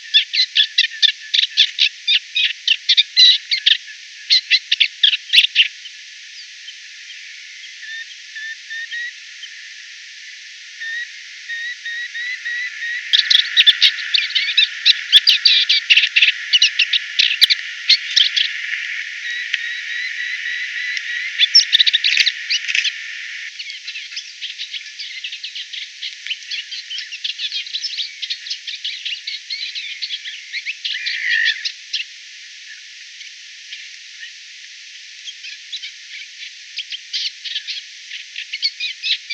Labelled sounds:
Moustached Warbler (Acrocephalus melanopogon)
- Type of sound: song